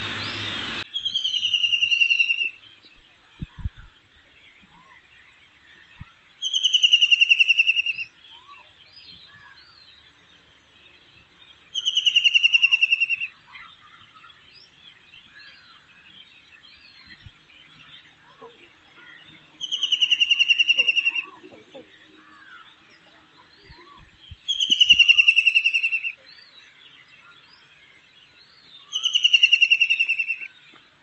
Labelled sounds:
White-throated Kingfisher (Halcyon smyrnensis)
- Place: Calcutta, Dhakuria Lake, India
- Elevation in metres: 00
- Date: 2012-02-28 05:30